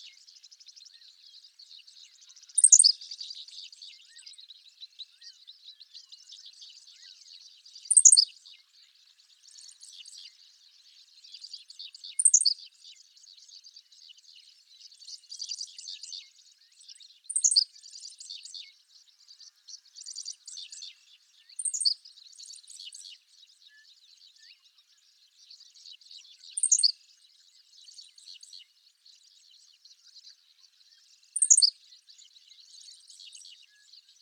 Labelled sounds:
Henslow's Sparrow (Centronyx henslowii)
- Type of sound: song